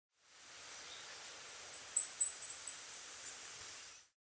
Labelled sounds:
Blackpoll Warbler (Setophaga striata)
- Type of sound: song
- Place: Plum Island, Newbury, Essex County, Massachusetts, United States
- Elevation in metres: 0
- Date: 2012-05-17 09:58